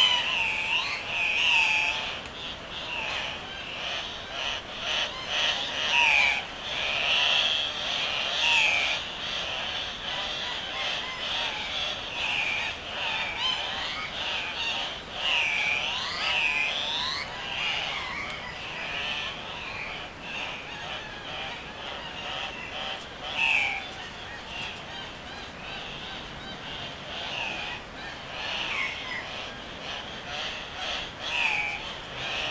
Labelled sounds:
Andean Cock-of-the-rock (Rupicola peruvianus)
- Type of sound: call